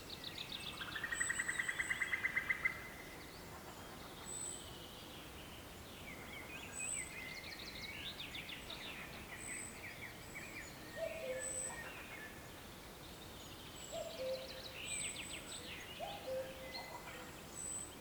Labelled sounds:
Common Cuckoo (Cuculus canorus)
- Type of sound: call
- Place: Pod grúne - Volovec, Slovakia
- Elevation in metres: 1180
- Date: 2012-05-09